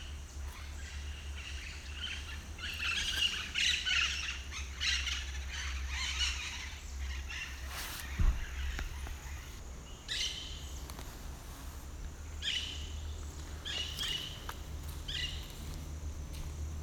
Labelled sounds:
Green Parakeet (Psittacara holochlorus)
- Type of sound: flight call
- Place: Camino a Ej. Armando Zebadea, Chiapas, Mexico
- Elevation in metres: 950
- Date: 2017-10-29 14:40
- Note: Some interference spliced out